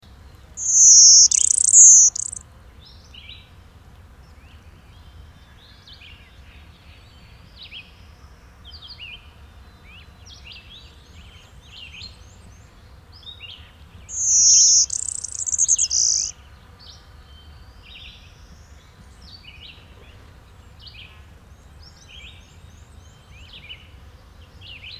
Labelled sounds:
Golden-winged Warbler (Vermivora chrysoptera)
- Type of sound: song
- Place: Fayette Co., West Virginia, United States
- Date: 2010-05-06 10:40
- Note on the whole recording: unusual song types from a phenotypically pure bird; the rate at which is switched song types is also unusual